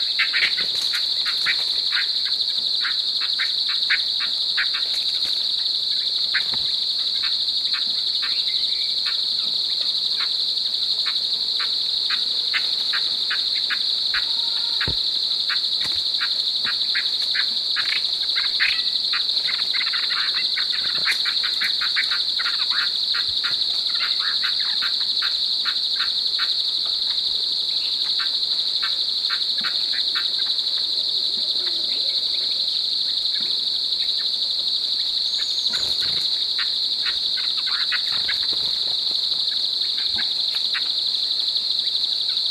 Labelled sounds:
Tanzanian Illadopsis (Illadopsis distans)
- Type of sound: call